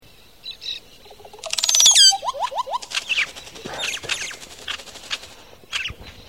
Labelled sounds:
Crested Oropendola (Psarocolius decumanus)
- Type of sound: call, song
- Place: Serranía Bala, Pilón Lajas Biosphere Reserve, Beni, Bolivia
- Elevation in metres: 350
- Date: 1996-10-09 8:50
- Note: Standing under a tree with a colony of Oropendolas and Caciques